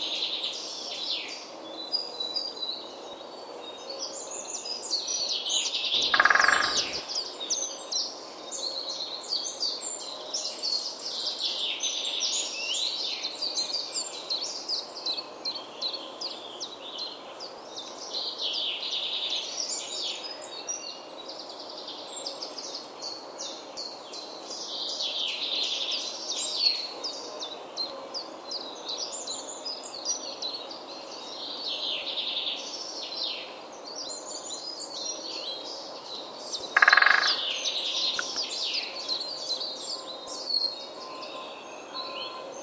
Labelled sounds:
Song Thrush (Turdus philomelos)
- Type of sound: song